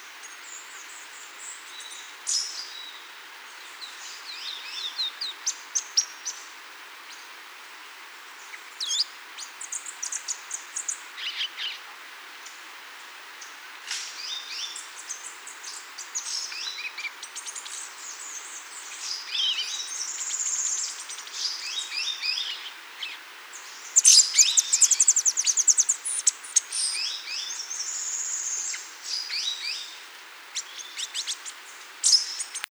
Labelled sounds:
Yellow-green Grosbeak (Caryothraustes canadensis)